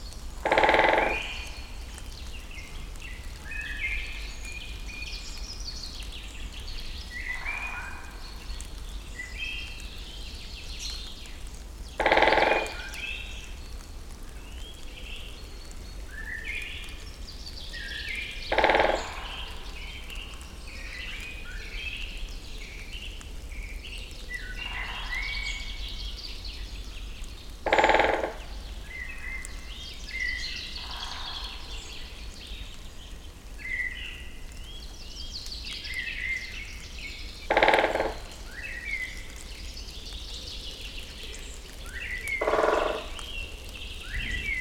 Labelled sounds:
Great Spotted Woodpecker (Dendrocopos major)